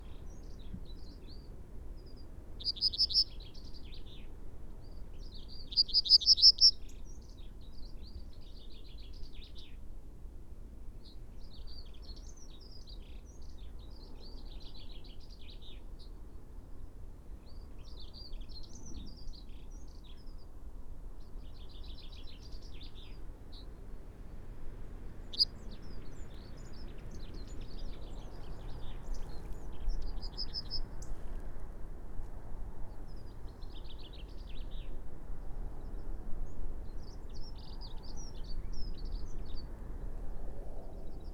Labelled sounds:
Yellowhammer (Emberiza citrinella)
- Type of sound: song
- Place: Ryedale District (near Helperthorpe), North Yorkshire, England, United Kingdom
- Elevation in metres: 90
- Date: 2015-03-09 07:50